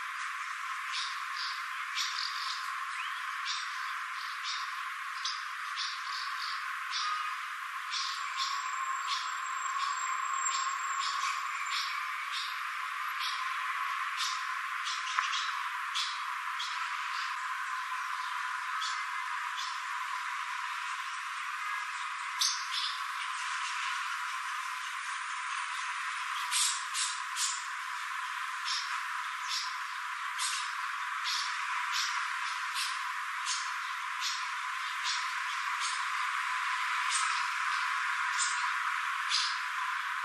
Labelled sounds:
Common House Martin (Delichon urbicum)